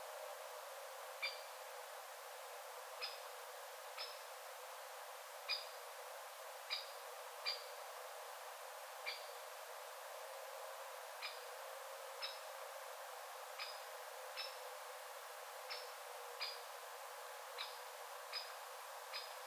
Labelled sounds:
Great Spotted Woodpecker (Dendrocopos major)
- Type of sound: alarm call